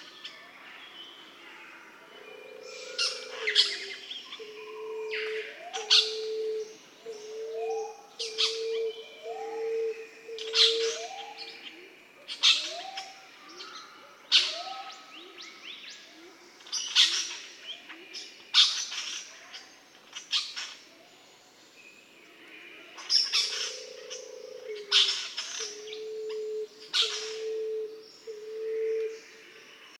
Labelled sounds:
Tooth-billed Bowerbird (Scenopoeetes dentirostris)
- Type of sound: call